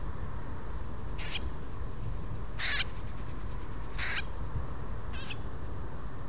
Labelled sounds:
Common Snipe (Gallinago gallinago)
- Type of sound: flight call, nocturnal flight call
- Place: Great Britain (near Hunmanby), North Yorkshire, England, United Kingdom
- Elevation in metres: 60
- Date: 2021-01-27 05:57